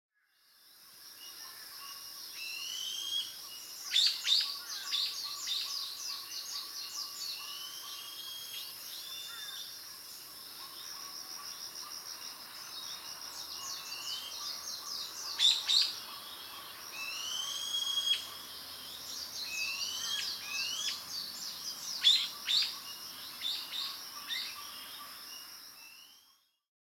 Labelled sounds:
Brown-eared Bulbul (Hypsipetes amaurotis)
- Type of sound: call
- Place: Banna Park, Ishigaki-jima, Japan
- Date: 2015-05-26 5:30